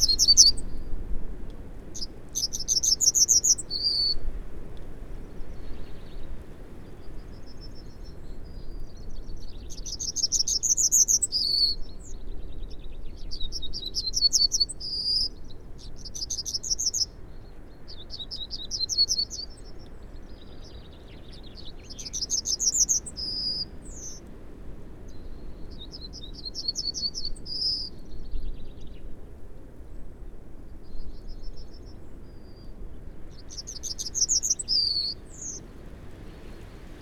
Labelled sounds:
Yellowhammer (Emberiza citrinella)
- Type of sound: song